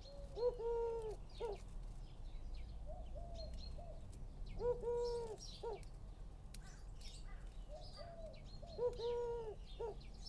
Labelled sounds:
Eurasian Collared Dove (Streptopelia decaocto)